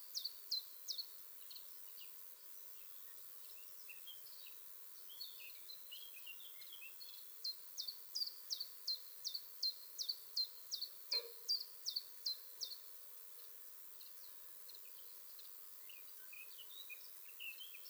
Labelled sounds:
Common Chiffchaff (Phylloscopus collybita)